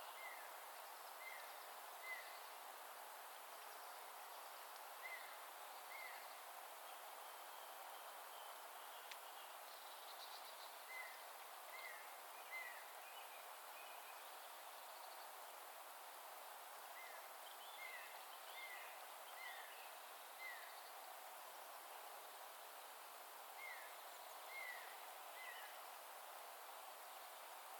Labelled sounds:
Eurasian Jay (Garrulus glandarius)